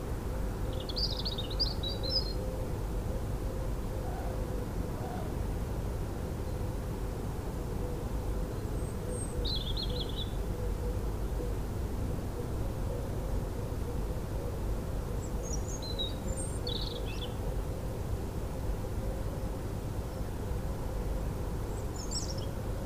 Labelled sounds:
European Robin (Erithacus rubecula)
- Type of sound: call
- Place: Roosendaal, Roosendaal, Noord-Brabant, Netherlands
- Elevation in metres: 10
- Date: 2020-09-02 07:06